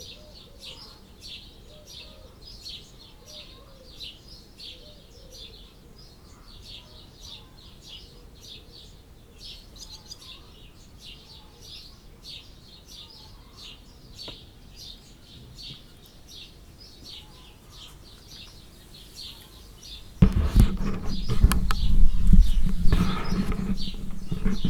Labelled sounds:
Barn Swallow (Hirundo rustica)
- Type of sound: call